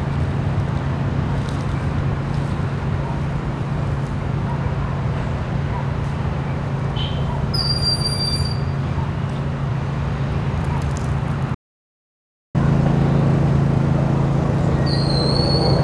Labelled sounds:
Broad-winged Hawk (Buteo platypterus)
- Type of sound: call